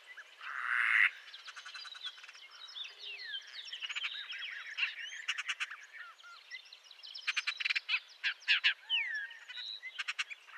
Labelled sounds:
Bullock's Oriole (Icterus bullockii)